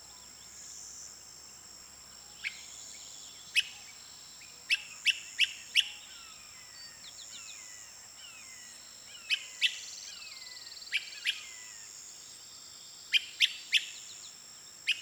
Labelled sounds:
Great Crested Flycatcher (Myiarchus crinitus)
- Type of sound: call